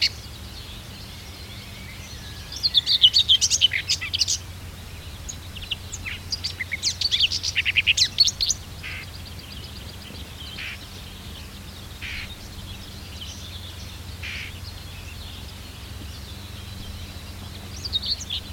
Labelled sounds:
Common Whitethroat (Curruca communis)